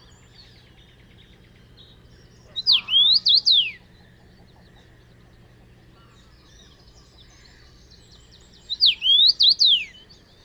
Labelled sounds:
Common Rosefinch (Carpodacus erythrinus)
- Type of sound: song